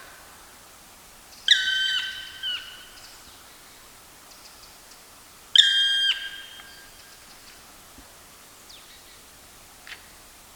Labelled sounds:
Black Woodpecker (Dryocopus martius)